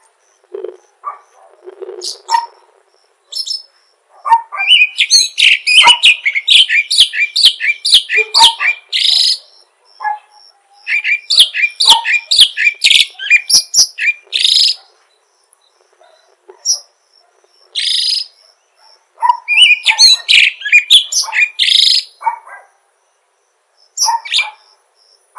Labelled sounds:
Karoo Thrush (Turdus smithi)
- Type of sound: dogs barking